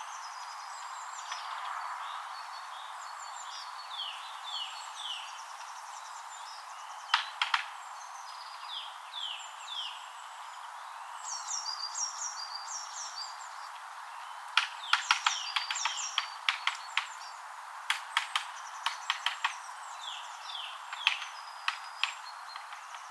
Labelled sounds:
Great Spotted Woodpecker (Dendrocopos major)
- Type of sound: drumming